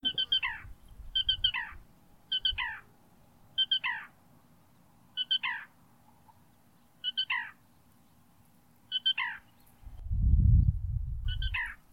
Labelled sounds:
Black Rail (Laterallus jamaicensis)
- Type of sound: song
- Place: Bridgeway Island Pond, West Sacramento, Yolo County, California, United States
- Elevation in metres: 0
- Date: 2017-07-18 18:00
- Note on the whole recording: 2nd record for Yolo County